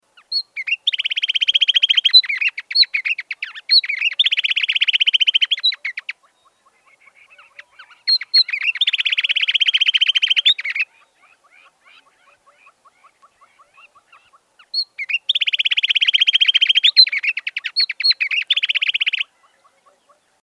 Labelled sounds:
Banded Parisoma (Curruca boehmi)
- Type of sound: song
- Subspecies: somalica
- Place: Mega-Soda area, Oromia, Ethiopia
- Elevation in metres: 1500
- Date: 2015-12-21